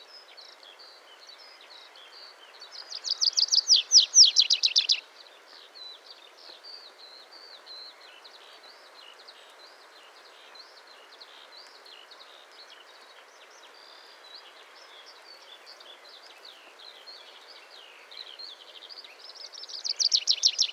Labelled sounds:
Tree Pipit (Anthus trivialis)
- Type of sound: song